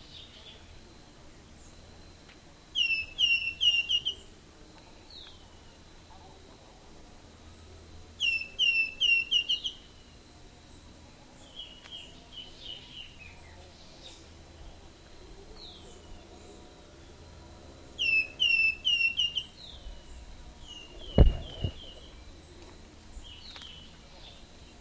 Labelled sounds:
Recurve-billed Bushbird (Clytoctantes alixii)
- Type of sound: song